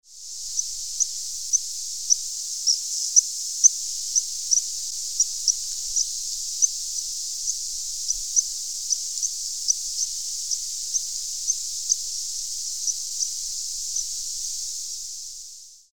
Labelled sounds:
Cinnamon-bellied Ground Tyrant (Muscisaxicola capistratus)
- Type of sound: song
- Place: PN Lanin, Neuquen, Argentina
- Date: 2002-01-20